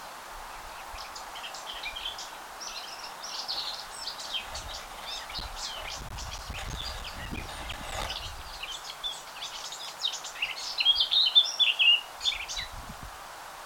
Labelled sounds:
Eurasian Blackcap (Sylvia atricapilla)
- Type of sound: song
- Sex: male
- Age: adult
- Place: Great Britain (near Staines-upon-Thames), Surrey, England, United Kingdom
- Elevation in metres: 20
- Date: 2021-04-02 11:33